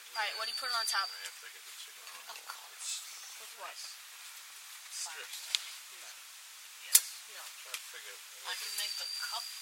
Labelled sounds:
Broad-winged Hawk (Buteo platypterus)
- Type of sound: flight call
- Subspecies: platypterus
- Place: Curtis S. Read Scout Reservation, Brant Lake, New York, United States
- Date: 2013-07-24 1:15
- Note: Not great, but all I could get